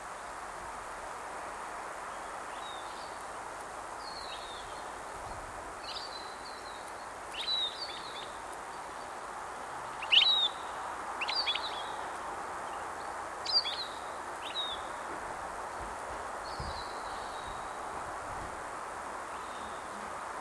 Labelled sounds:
Pine Grosbeak (Pinicola enucleator)
- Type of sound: flight call
- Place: Hov, Uppsala, Uppsala län, Sweden
- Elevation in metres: 30
- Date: 2015-11-03 13:30